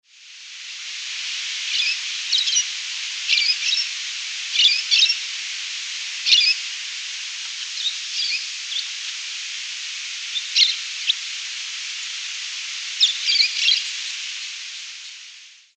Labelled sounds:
Pileated Parrot (Pionopsitta pileata)
- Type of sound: call
- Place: Sao Francisco de Paula, Rio Grande do Sul, Brazil
- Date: 2007-06-07